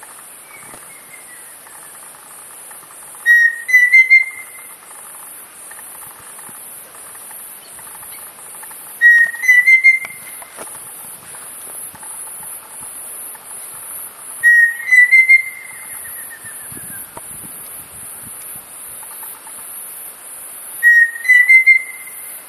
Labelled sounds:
Pheasant Cuckoo (Dromococcyx phasianellus)
- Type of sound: song